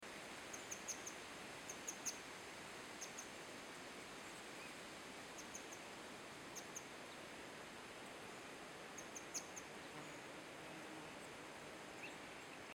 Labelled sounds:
Blue-winged Parrot (Neophema chrysostoma)
- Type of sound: call
- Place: Point Addis, VIC, Australia
- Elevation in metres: 20
- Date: 2013-01-15 11:00
- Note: A male calling from a tree